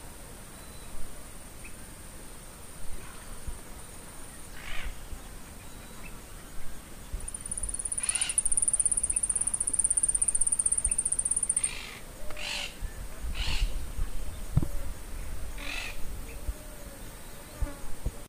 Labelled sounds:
Gilded Sapphire (Hylocharis chrysura)
- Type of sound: song